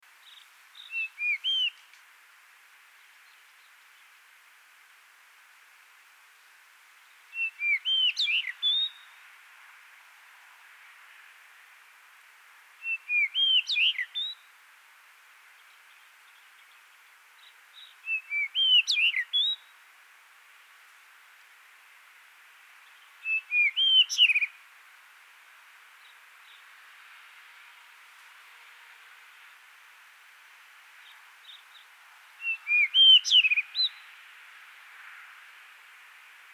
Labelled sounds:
Cape Rock Thrush (Monticola rupestris)
- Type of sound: begging call, song
- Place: The Trail House (near Betty's Bay), Overberg District Municipality, Western Cape, South Africa
- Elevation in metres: 40
- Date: 2019-11-19 11:49